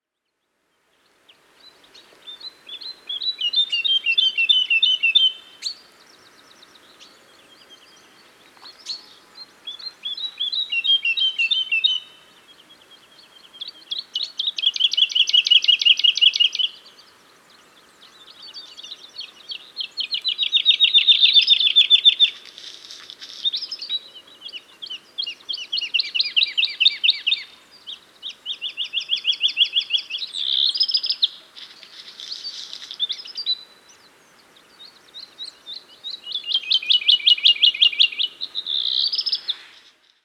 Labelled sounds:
Woodlark (Lullula arborea)
- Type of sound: song
- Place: Serranía de Ronda (near Parauta), Málaga, Andalucía, Spain
- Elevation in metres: 1300
- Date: 2016-03-25 08:30